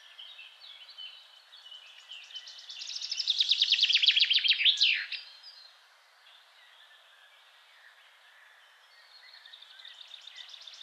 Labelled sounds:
Common Chaffinch (Fringilla coelebs)
- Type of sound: song